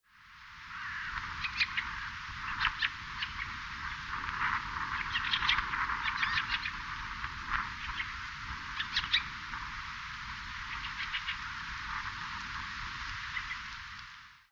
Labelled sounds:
Fieldfare (Turdus pilaris)
- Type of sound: call, flight call
- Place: Saltfjärden, Kirkkonummi, Uusimaa, Finland
- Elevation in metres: 30
- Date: 2015-10-10 13:53